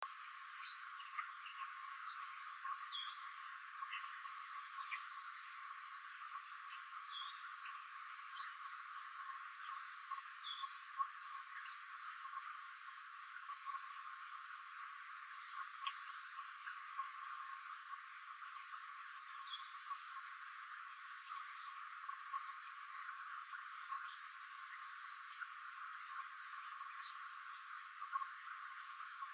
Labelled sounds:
Hawfinch (Coccothraustes coccothraustes)
- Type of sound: call, song
- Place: Augsburg, Siebenbrunn-Süd north, Germany
- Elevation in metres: 500
- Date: 2017-09-29 07:00